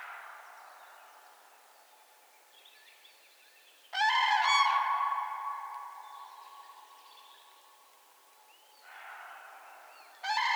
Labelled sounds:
Common Crane (Grus grus)